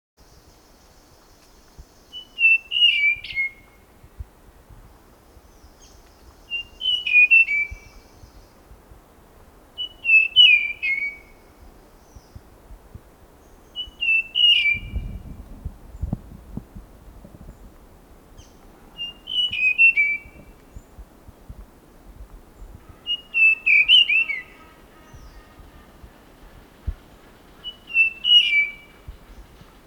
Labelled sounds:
Olive-flanked Ground Robin (Cossypha anomala)
- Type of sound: song
- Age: adult
- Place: Ipondero Forest, Tanzania
- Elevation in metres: 2100
- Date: 2022-08-24 11:30